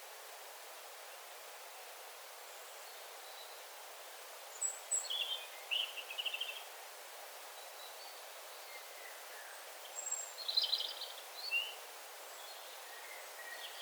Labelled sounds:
European Robin (Erithacus rubecula)
- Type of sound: song